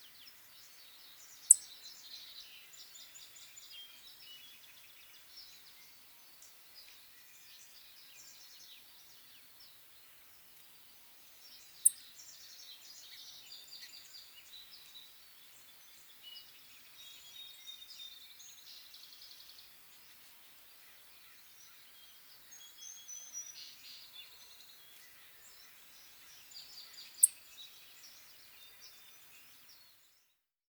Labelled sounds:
Orange-crowned Warbler (Leiothlypis celata)
- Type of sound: call